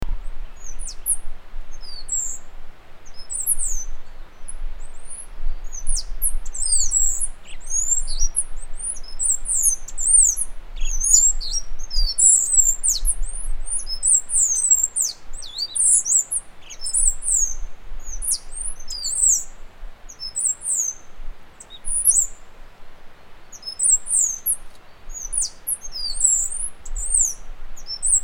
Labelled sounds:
Chestnut-capped Brushfinch (Arremon brunneinucha)
- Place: PaSos C01, Colombia
- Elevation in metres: 2500
- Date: 2023-01-23 06:30